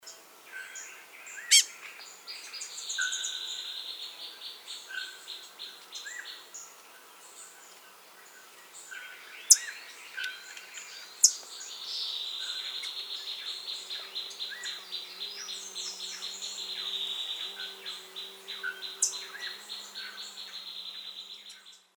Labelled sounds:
Rufous-headed Tanager (Hemithraupis ruficapilla)
- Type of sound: call
- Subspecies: ruficapilla
- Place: Reserva Volta Velha, Itapoá, SC, Brazil
- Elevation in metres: 10
- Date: 2002-08-30 08:06
- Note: Coastal forest on white sand. Pair foraging in canopy. These are Calls B and C in our DVD-ROM 'Birds of Brazil'